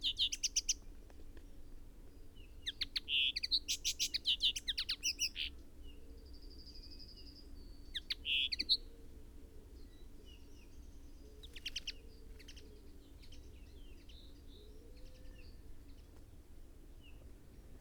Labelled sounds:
Common Linnet (Linaria cannabina)
- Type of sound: song
- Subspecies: cannabina
- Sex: male
- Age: adult
- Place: Ryedale District (near Helperthorpe), North Yorkshire, England, United Kingdom
- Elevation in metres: 80
- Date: 2010-07-24 06:09